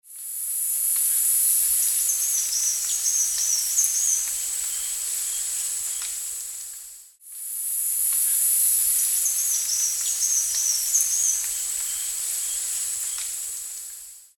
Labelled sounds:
Rufous-winged Tanager (Tangara lavinia)
- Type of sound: song
- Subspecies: lavinia
- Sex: male
- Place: Esmeraldas: Playa de Oro, village and vicinity, Río Santiago, Ecuador